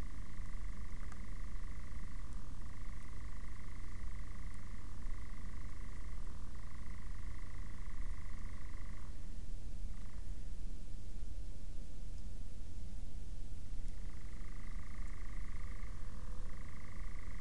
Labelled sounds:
European Nightjar (Caprimulgus europaeus)
- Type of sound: song